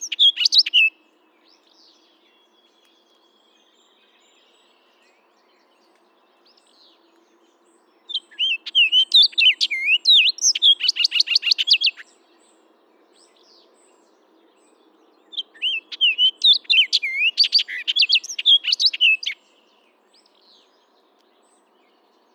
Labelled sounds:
Orchard Oriole (Icterus spurius)
- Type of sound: song